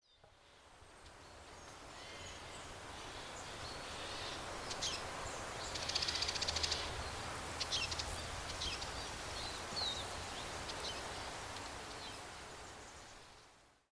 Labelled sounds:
Eurasian Siskin (Spinus spinus)
- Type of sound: flight call
- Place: Foce del Salinello, TE, Italy
- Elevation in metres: 0
- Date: 2021-10-18 14:00
- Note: Pine grove at the seaside